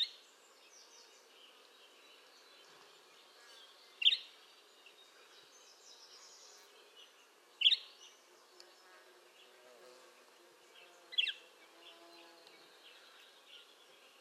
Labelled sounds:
Grey Silky-flycatcher (Ptiliogonys cinereus)
- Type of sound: call